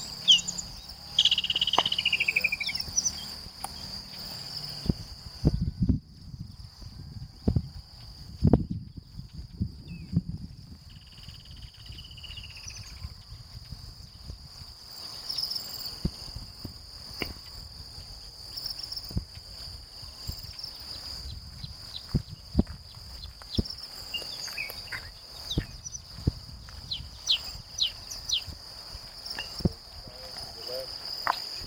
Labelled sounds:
Papyrus Canary (Crithagra koliensis)
- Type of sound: call